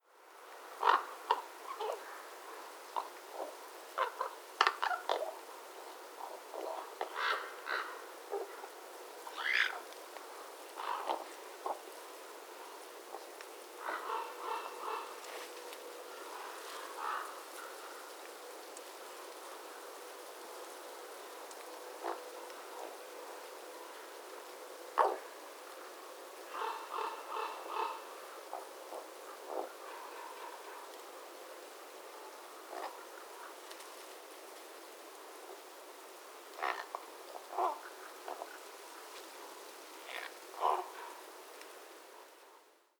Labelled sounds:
Northern Raven (Corvus corax)
- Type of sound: call, various calls
- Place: Gmina Wyrzysk (near Ostrówek), Powiat pilski, wielkopolskie, Poland
- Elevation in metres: 50
- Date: 2019-08-22 13:14
- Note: Pine forest near the fox farm attracting about 350 birds, high pass filter 350 Hz 48 dB, ZOOM H1